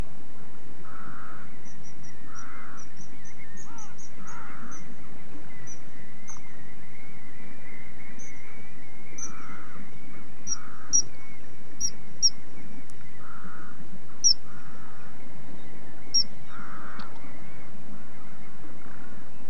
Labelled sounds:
Common Kingfisher (Alcedo atthis)
- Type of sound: flight call
- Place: Ballyvoge, Cork, County Cork, Ireland
- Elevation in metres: 50
- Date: 2021-11-04 08:00